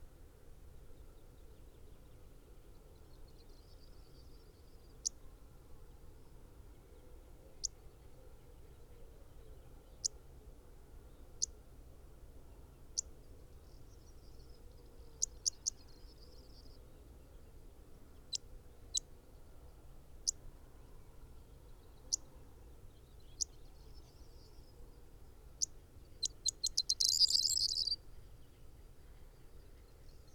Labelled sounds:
Corn Bunting (Emberiza calandra)